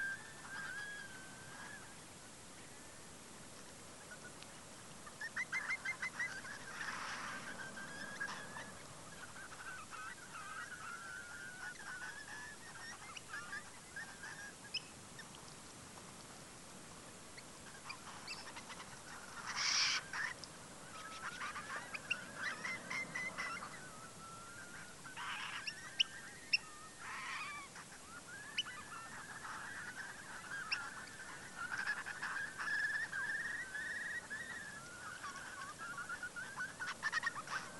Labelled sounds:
Eurasian Whimbrel (Numenius phaeopus)
- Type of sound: chatter